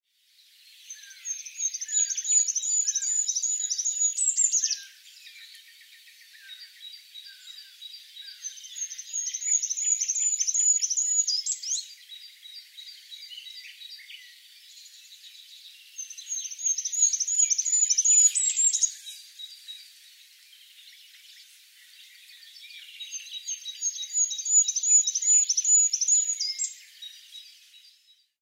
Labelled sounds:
Goldcrest (Regulus regulus)
- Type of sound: song
- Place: Zeedennen z, Meijendel, Wassenaar, ZH, Netherlands
- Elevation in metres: 5
- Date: 2012-05-14 05:25
- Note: In the beginning in the background a Jay mimicking a Buzzard. [52.123, 4.338]